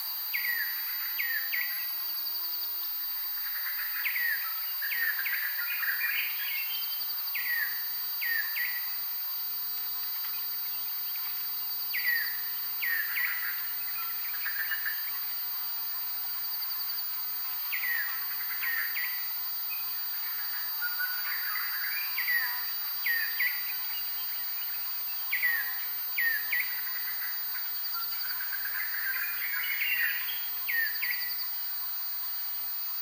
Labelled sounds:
African Emerald Cuckoo (Chrysococcyx cupreus)
- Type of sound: song
- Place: Mwinilunga, Northwestern Province, Zambia
- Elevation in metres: 1200
- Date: 2019-10-10 08:00